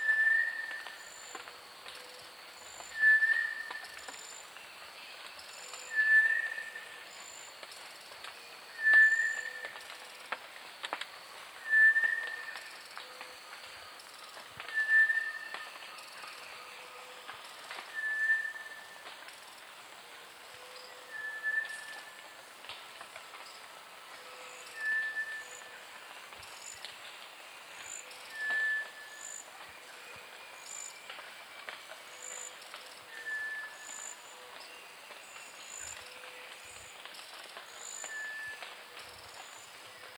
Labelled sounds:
Cinereous Tinamou (Crypturellus cinereus)
- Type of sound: song